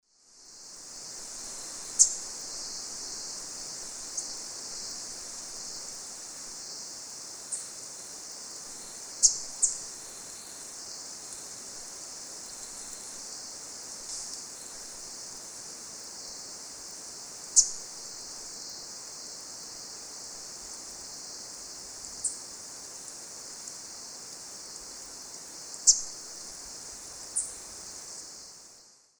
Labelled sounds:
Blue-necked Tanager (Stilpnia cyanicollis)
- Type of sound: call
- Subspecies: caeruleocephala
- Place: Napo: Cascada San Rafael ('Coca Falls'), Ecuador
- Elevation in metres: 1200
- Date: 1998-08-07